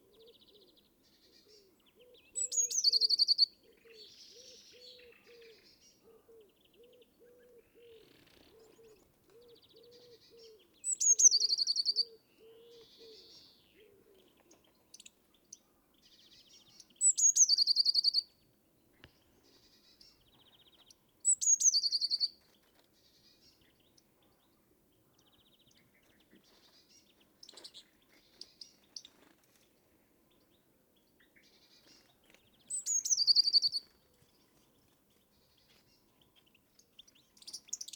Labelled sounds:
Eurasian Blue Tit (Cyanistes caeruleus)
- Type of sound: song